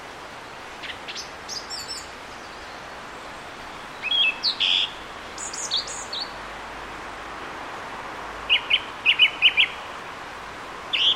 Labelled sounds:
Song Thrush (Turdus philomelos)
- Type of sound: song